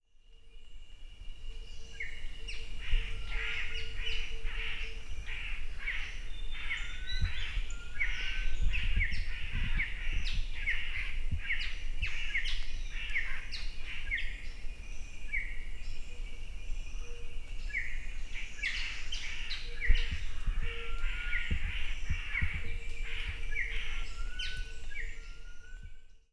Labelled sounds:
Red-billed Helmetshrike (Prionops caniceps)
- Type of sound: call
- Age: adult
- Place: Bobiri Butterfly Reserve, Ghana
- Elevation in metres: 240
- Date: 2023-11-18 09:30
- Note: Calls from small group high in the canopy